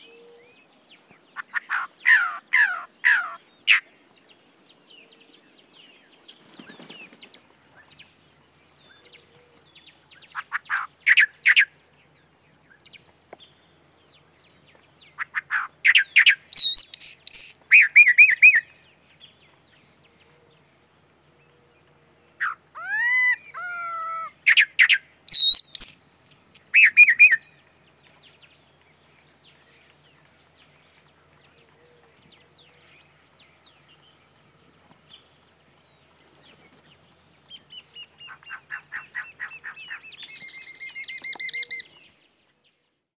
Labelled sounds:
Long-tailed Mockingbird (Mimus longicaudatus)